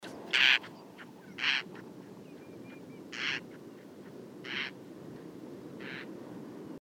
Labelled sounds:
Eurasian Hoopoe (Upupa epops)
- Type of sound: call
- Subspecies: epops
- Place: Ulytau, Kazakhstan
- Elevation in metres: 713
- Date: 2011-04-26 17:09